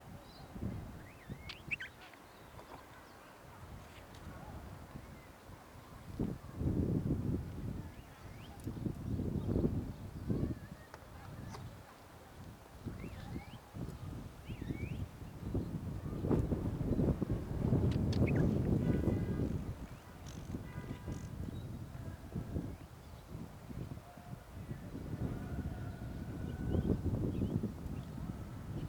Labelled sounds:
Red-breasted Wheatear (Oenanthe bottae)
- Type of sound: call
- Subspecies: bottae
- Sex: male
- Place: Al Habala, Ahad Rafidah, Aseer Province, Saudi Arabia
- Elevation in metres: 2400
- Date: 2023-07-04 16:30
- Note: No audio recordings of this taxon from southwestern Arabia existed so I used a recording of Rusty-breasted Wheatear (O. frenata) from Ethiopia to try and induce counter singing by Buff-breasted (O. bottae) in Saudi. Here is a male Buff-breasted repeating a short phrase twice from his perch on a low berm before flying close to the female and making an agitated buzzy sound towards her, crouching low over the ground at the same time